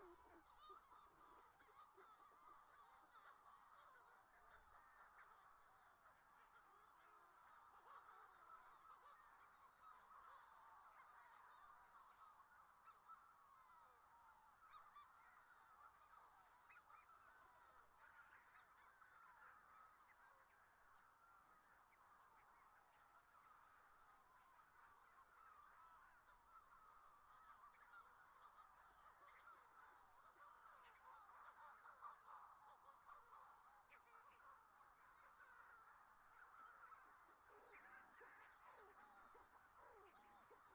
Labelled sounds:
Manx Shearwater (Puffinus puffinus)
- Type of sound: call